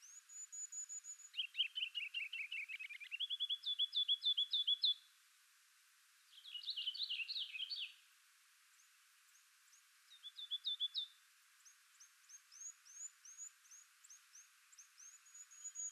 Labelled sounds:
Ruby-crowned Kinglet (Corthylio calendula)
- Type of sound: song